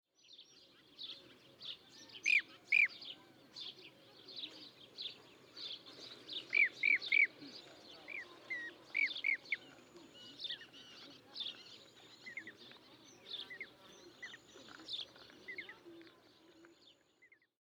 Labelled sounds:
Blue-cheeked Bee-eater (Merops persicus)
- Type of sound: call
- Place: Ali Zaghifar, Dezful Khuzestan Province, Iran
- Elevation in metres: 140
- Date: 2017-04-13 09:45